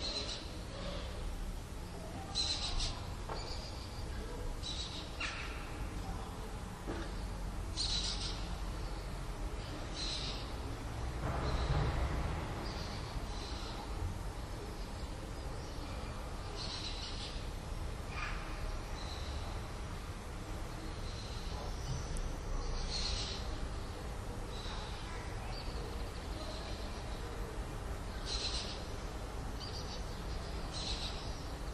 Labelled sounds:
Lesser Kestrel (Falco naumanni)
- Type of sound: flight call